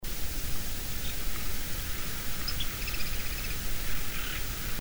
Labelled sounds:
Chestnut Piculet (Picumnus cinnamomeus)
- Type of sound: call
- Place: Sabana Grande (aprox 20 km al W de la ciudad de Riohacha), Municipio Riohacha, La Guajira, Colombia
- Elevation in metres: 3
- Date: 2000-11-01